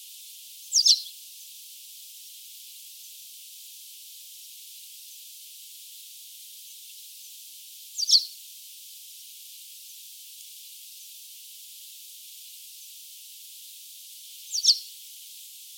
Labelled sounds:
White Wagtail (Motacilla alba)
- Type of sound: call
- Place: Fisterra, A Coruña, Galicia, Spain
- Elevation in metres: 120
- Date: 2015-06-29 18:00